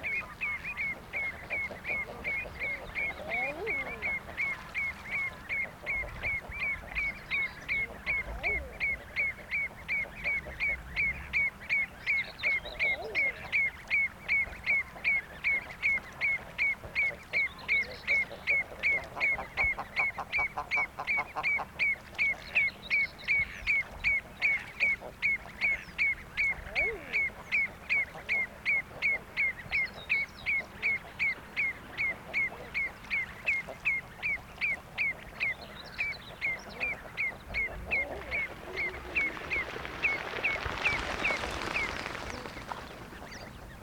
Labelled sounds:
Common Redshank (Tringa totanus)
- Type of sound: call